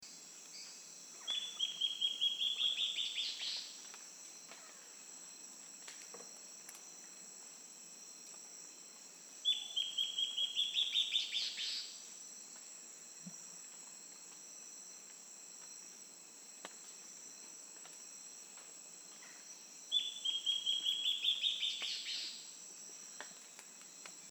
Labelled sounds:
Guianan Warbling Antbird (Hypocnemis cantator)
- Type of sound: song
- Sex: male
- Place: Ilhas Lago Balbina, Brazil
- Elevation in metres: 40
- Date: 2014-05-09 06:00